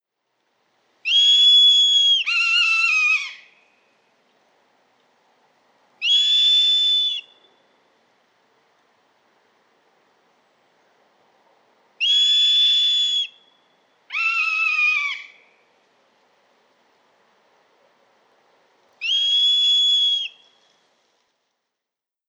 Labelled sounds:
Rough-legged Buzzard (Buteo lagopus)
- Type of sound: alarm call
- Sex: female
- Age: adult, juvenile
- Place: Umeå stad, Västerbottens län, Sweden
- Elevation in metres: 10
- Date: 2021-08-01 15:00
- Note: Short visit at breeding site. Undisclosed locality